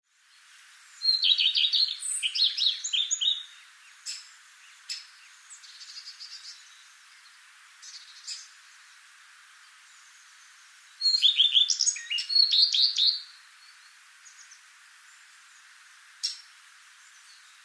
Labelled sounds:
Common Redstart (Phoenicurus phoenicurus)
- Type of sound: Song
- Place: Oude Rijs, Meijendel, Wassenaar, ZH, Netherlands
- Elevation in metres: 4
- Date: 2012-06-14 07:20
- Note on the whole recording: [52.115, 4.338]